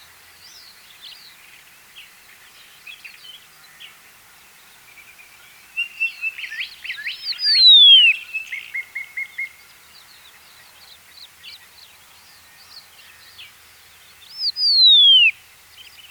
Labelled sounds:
Cape Long-billed Lark (Certhilauda curvirostris)
- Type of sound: call